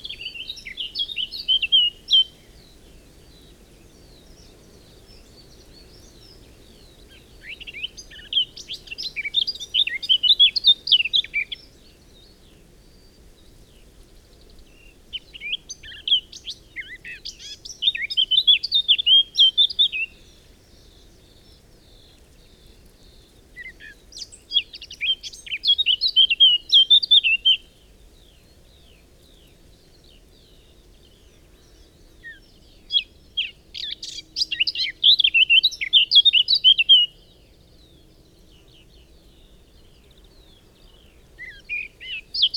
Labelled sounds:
Eurasian Blackcap (Sylvia atricapilla)
- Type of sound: song